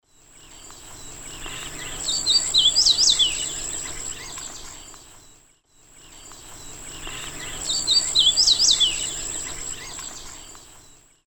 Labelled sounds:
Mangrove Warbler (Setophaga petechia)
- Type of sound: song
- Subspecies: peruviana
- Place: Manabí: Pedernales, Ecuador
- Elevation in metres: 30